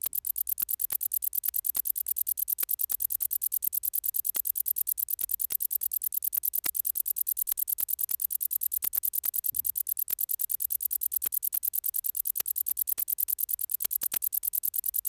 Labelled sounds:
Wartbiter (Decticus verrucivorus)
- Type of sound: calling song